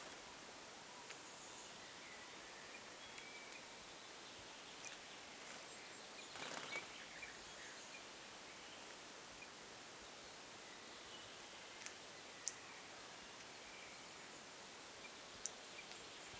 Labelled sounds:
Azores Bullfinch (Pyrrhula murina)
- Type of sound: call